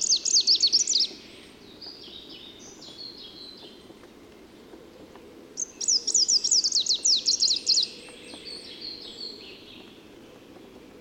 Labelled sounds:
Greenish Warbler (Phylloscopus trochiloides)
- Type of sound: song